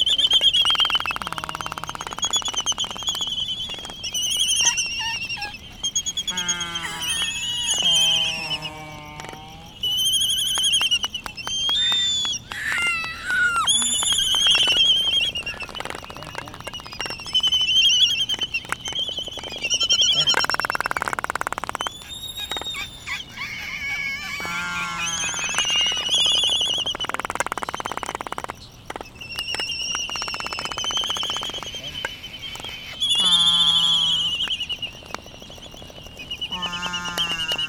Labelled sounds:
Laysan Albatross (Phoebastria immutabilis)